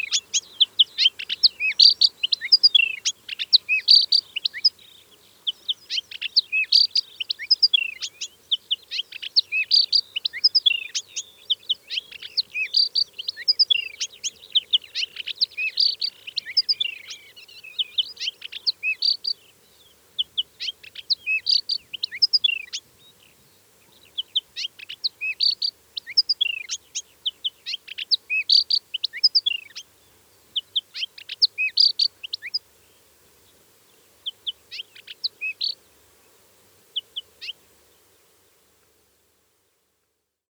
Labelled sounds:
Striated Fieldwren (Calamanthus fuliginosus)
- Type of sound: song